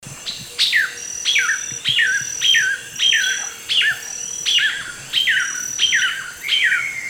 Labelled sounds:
Grey-headed Bristlebill (Bleda canicapillus)
- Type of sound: song
- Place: Twifo, Central, Ghana
- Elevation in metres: 140
- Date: 2015-12-02 08:00